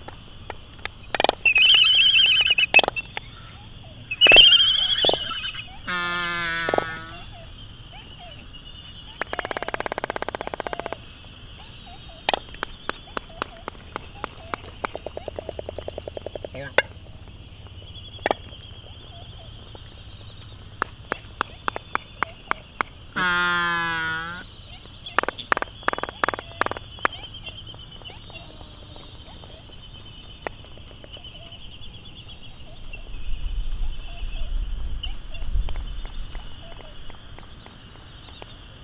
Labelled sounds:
Laysan Albatross (Phoebastria immutabilis)